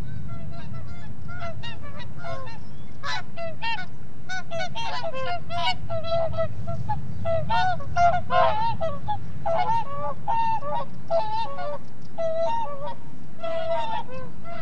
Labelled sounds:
Whooper Swan (Cygnus cygnus)
- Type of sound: flight call